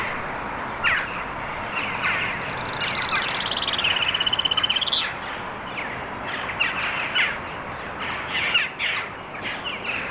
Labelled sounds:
Common Chaffinch (Fringilla coelebs)
- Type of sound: song
- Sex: male
- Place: Białystok (near Bialystok), Białystok County, Podlaskie Voivodeship, Poland
- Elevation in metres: 140
- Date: 2014-06-09 05:00